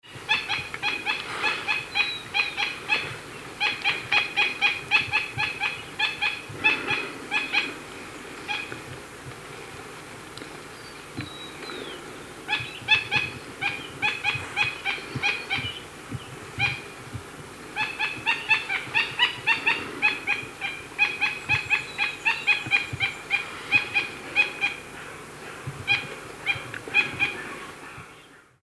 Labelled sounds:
Grey-breasted Mountain Toucan (Andigena hypoglauca)
- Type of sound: call
- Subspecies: lateralis
- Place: Azuay: Laguna Llaviuco, Cajas plateau, Ecuador
- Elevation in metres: 3150
- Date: 1997-01-31 07:30